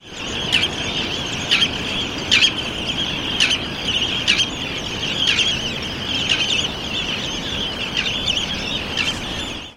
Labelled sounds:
Roseate Tern (Sterna dougallii)
- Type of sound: call, flight call
- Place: Sandymount Strand, Dublin Bay, County Dublin, Ireland
- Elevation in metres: 0
- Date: 2021-08-21 20:25